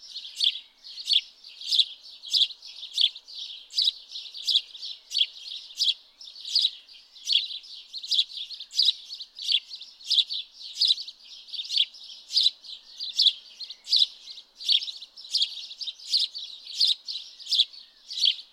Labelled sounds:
House Sparrow (Passer domesticus)
- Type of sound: song